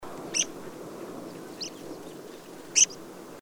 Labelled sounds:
Water Pipit (Anthus spinoletta)
- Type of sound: flight call
- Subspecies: blakistoni
- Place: Bayankhongorijn Khukh Nuur peak, Mongolia
- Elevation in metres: 3100
- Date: 2013-05-31 06:11